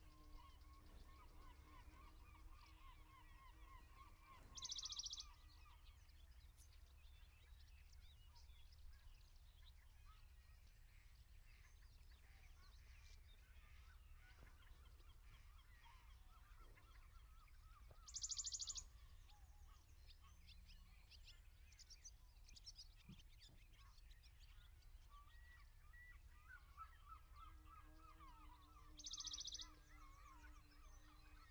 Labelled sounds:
Western Bonelli's Warbler (Phylloscopus bonelli)
- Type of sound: song